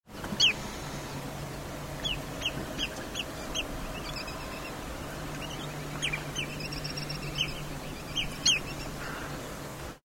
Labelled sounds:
Marsh Sandpiper (Tringa stagnatilis)
- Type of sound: flight call
- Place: Wangkung, Fangyuan Township, Changhua County, Taiwan
- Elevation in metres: 0
- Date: 2011-04-17 15:30